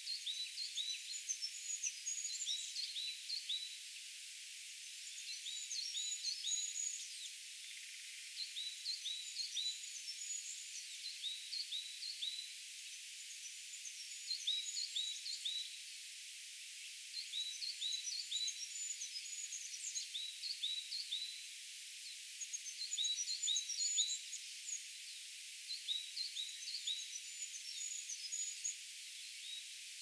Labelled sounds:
Coal Tit (Periparus ater)
- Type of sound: song